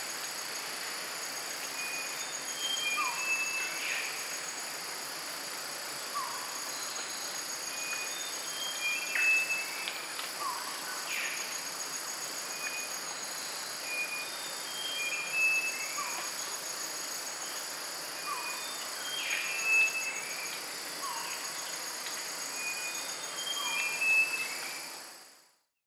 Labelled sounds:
Rusty Mouse-warbler (Origma murina)
- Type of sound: song